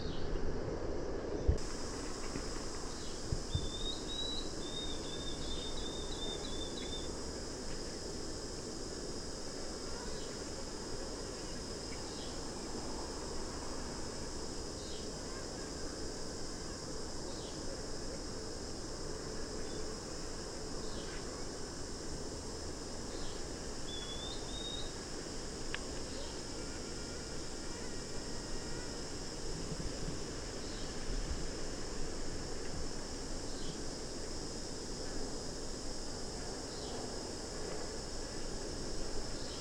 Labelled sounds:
Northern Beardless Tyrannulet (Camptostoma imberbe)
- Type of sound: song